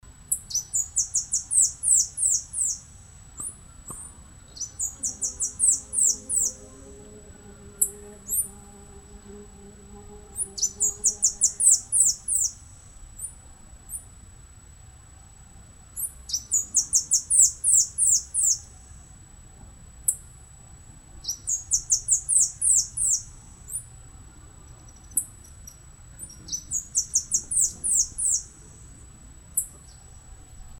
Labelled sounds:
Saffron-billed Sparrow (Arremon flavirostris)
- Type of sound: song
- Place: Sabará, Minas Gerais, Brazil
- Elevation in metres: 900
- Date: 2009-08-07 09:30